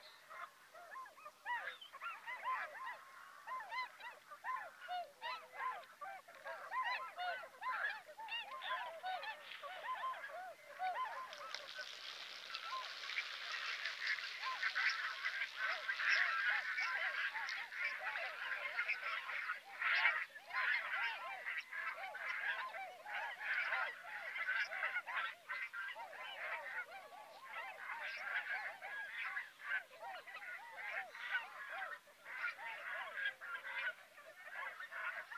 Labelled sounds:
Tundra Swan (Cygnus columbianus)